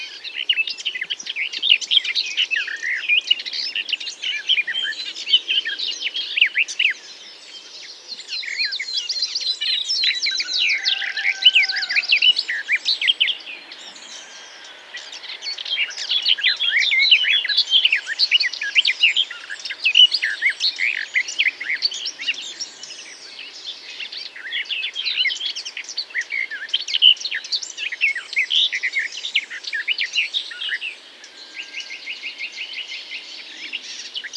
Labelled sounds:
Garden Warbler (Sylvia borin)
- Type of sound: song
- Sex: male
- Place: Les Bréviaires, Yvelines, Île-de-France, France
- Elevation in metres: 170
- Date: 2018-04-28 07:00